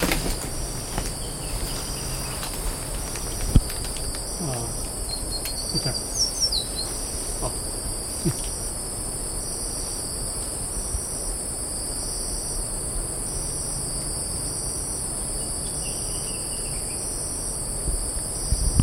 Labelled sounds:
Little Pied Flycatcher (Ficedula westermanni)
- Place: Java, Cibodas NP, between the waterfall and Botanic Gardens, Indonesia
- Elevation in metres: 1400
- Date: 2023-04-03 07:54